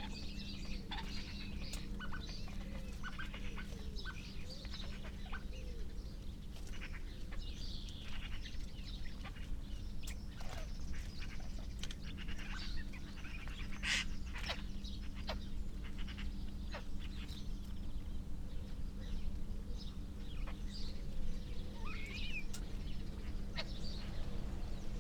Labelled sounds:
Common Starling (Sturnus vulgaris)